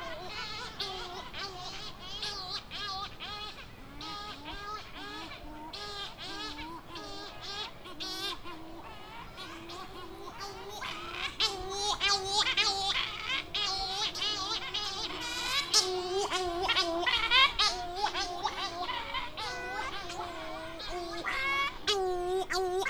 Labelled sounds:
Cory's Shearwater (Calonectris borealis)